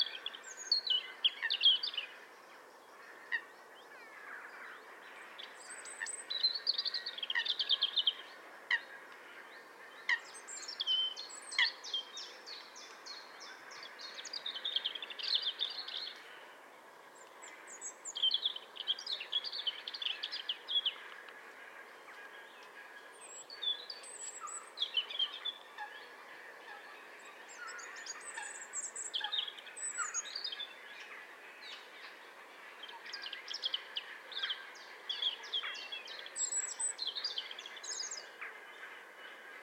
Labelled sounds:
European Robin (Erithacus rubecula)
- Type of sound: song